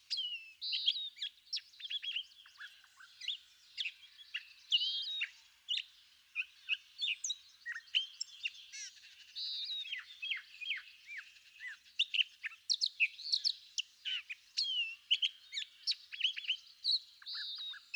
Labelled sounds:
Ocellated Thrasher (Toxostoma ocellatum)